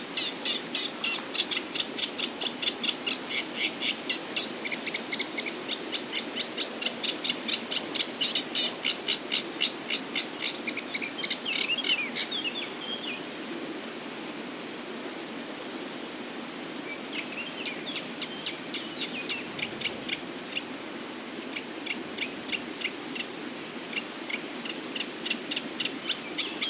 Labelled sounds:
Eurasian Reed Warbler (Acrocephalus scirpaceus)
- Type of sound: song